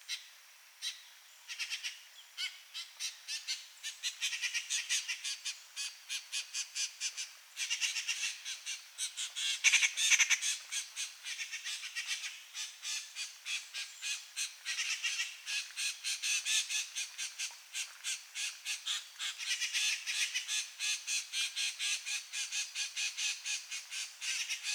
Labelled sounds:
Tufted Jay (Cyanocorax dickeyi)
- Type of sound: call
- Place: Reserva de la Chara Pinta (Tufted Jay Preserve), Sinaloa, Mexico
- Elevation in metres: 2200
- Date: 2020-07-09 20:30